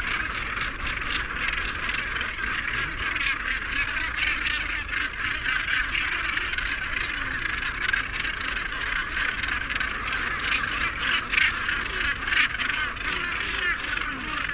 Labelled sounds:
Northern Gannet (Morus bassanus)